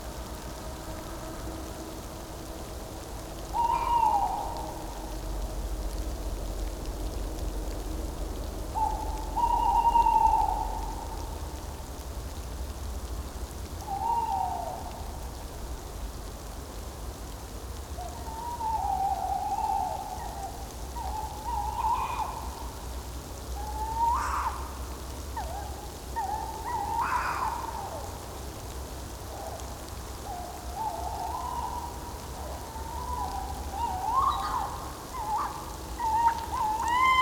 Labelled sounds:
Tawny Owl (Strix aluco)
- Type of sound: alarm call, song
- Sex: male
- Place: Chojnice (near Charzykowy), Chojnice County, Pomeranian Voivodeship, Poland
- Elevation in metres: 180
- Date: 2023-03-15 18:30
- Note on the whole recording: recording not modified.Two males on the territory border